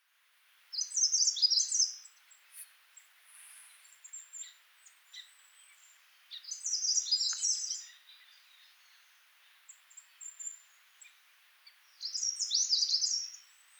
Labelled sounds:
Davison's Leaf Warbler (Phylloscopus intensior)
- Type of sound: call, song
- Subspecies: muleyitensis
- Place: Phou Sam Soum, Xiangkhouang, Laos
- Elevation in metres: 2400
- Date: 2021-01-19 09:45
- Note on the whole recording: First singing, then calling (presumably the same bird)